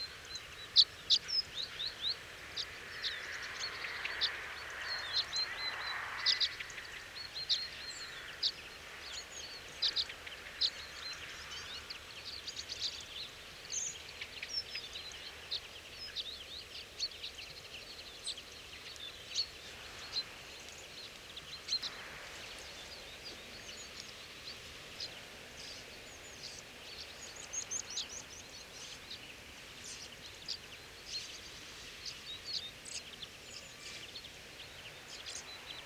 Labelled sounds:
Lesser Redpoll (Acanthis cabaret)
- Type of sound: flight call